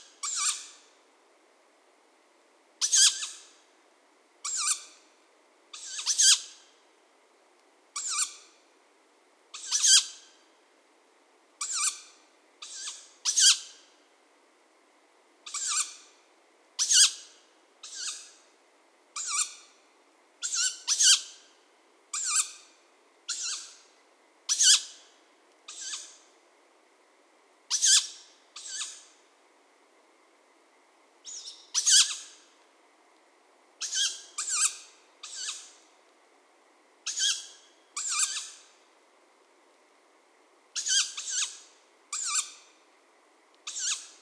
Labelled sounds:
Tawny Owl (Strix aluco)
- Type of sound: begging call